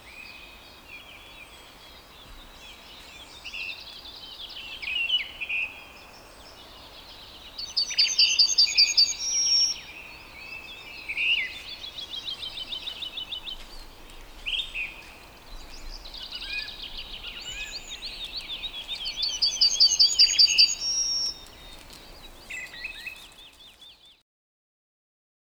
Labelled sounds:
Yellowhammer (Emberiza citrinella)
- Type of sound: song